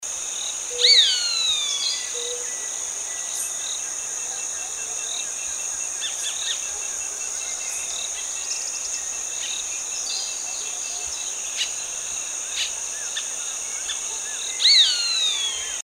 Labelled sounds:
Roadside Hawk (Rupornis magnirostris)
- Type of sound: call, song
- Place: Bosque del Rio Tigre Lodge, Osa Peninsula, Costa Rica
- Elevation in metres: 130
- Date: 2014-01-21 09:30